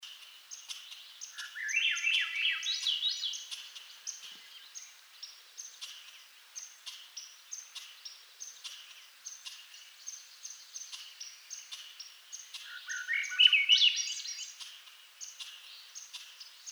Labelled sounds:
Swainson's Thrush (Catharus ustulatus)
- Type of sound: song
- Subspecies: swainsoni
- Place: Luyben Mainline Access Road, Liard Highway, British Columbia, Canada
- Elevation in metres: 500
- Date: 2014-06-16 05:39
- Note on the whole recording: in black spruce bog (common in other forest types as well)